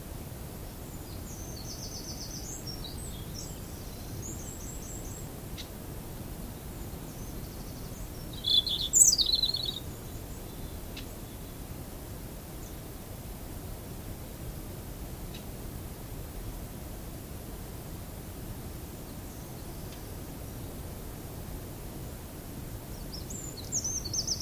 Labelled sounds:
Eurasian Reed Warbler (Acrocephalus scirpaceus)
- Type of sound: call